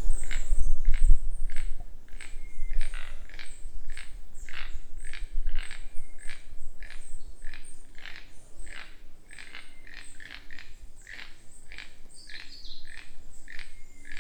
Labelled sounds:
Keel-billed Toucan (Ramphastos sulfuratus)
- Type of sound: song
- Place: Santa Fé, Provincia de Veraguas, Panama
- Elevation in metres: 600
- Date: 2019-02-22 09:31
- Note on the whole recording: The same pair as in XC460021. This song series lasted about 15 minutes, most of which is presented here